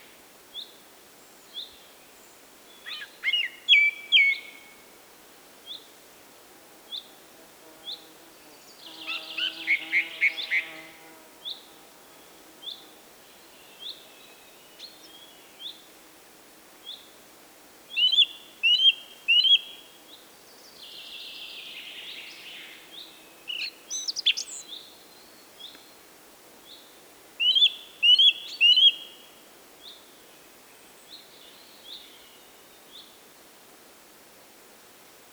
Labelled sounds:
Song Thrush (Turdus philomelos)
- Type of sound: song